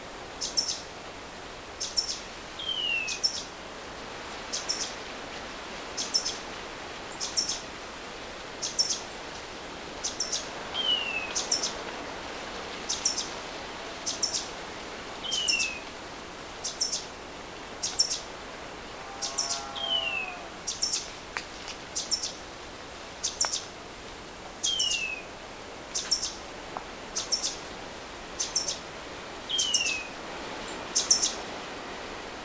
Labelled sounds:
Lesser Violetear (Colibri cyanotus)
- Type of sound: song